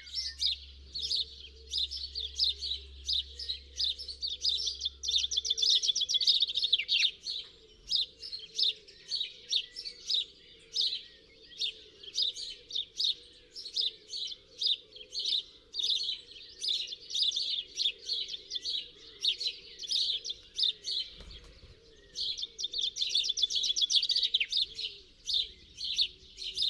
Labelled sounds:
House Sparrow (Passer domesticus)
- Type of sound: call